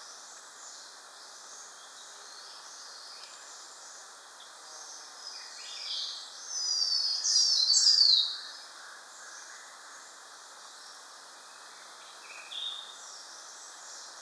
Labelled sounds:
Green Iora (Aegithina viridissima)
- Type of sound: song